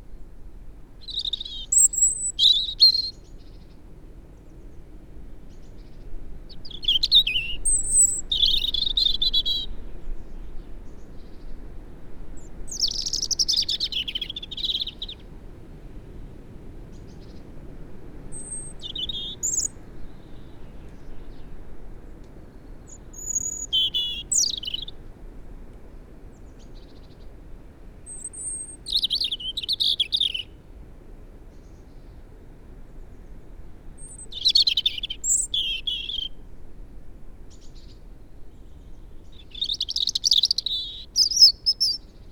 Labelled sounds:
European Robin (Erithacus rubecula)
- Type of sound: song